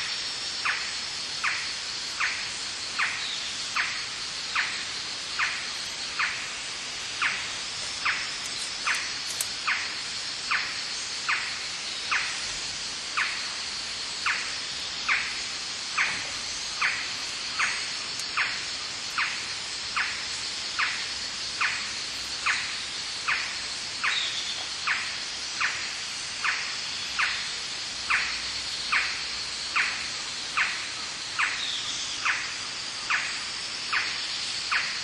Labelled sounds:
Barred Forest Falcon (Micrastur ruficollis)
- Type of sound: call